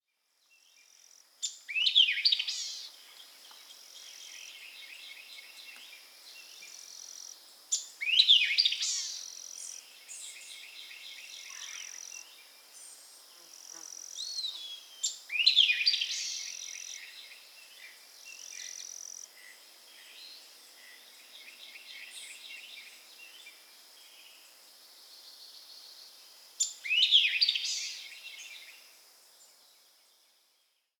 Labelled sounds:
White-eyed Vireo (Vireo griseus)
- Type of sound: song
- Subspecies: griseus
- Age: adult
- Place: Skidaway Island, Chatham County, GA USA, United States
- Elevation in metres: 3
- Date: 2021-05-22 07:00
- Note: Interesting extra harsh sound at the end of this one